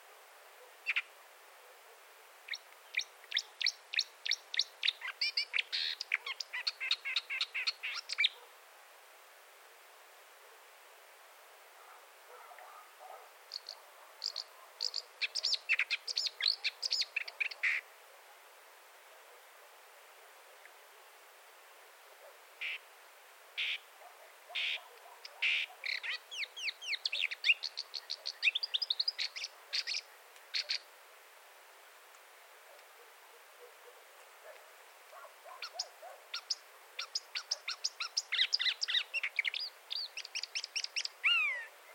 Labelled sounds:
Marsh Warbler (Acrocephalus palustris)
- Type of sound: song